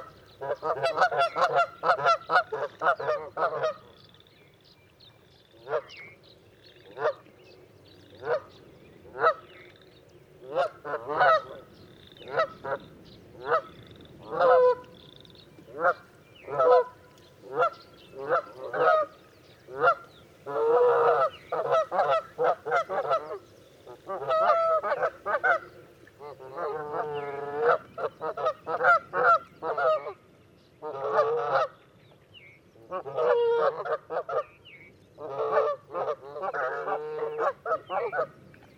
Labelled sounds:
Canada Goose (Branta canadensis)
- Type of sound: call